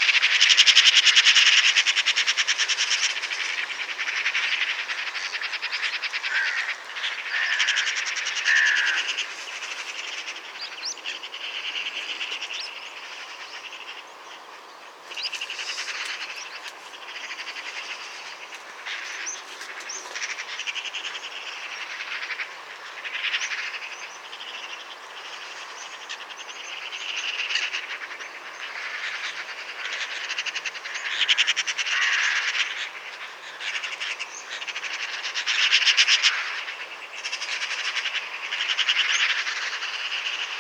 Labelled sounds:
Eurasian Magpie (Pica pica)